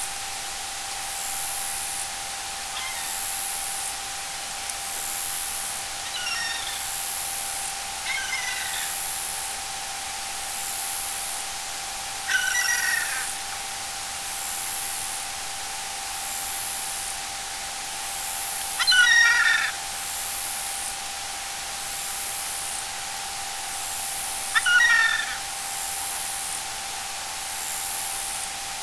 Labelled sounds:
Yellow-legged Gull (Larus michahellis)
- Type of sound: nocturnal flight call
- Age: juvenile
- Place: Saint-Vincent-sur-Jard, Vendée, Pays de la Loire, France
- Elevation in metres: 10
- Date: 2020-09-11 01:01